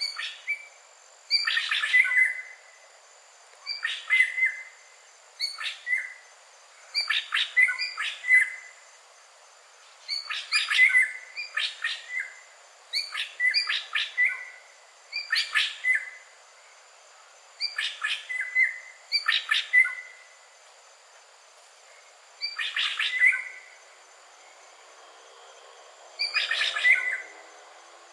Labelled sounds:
Greater Racket-tailed Drongo (Dicrurus paradiseus)
- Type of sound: call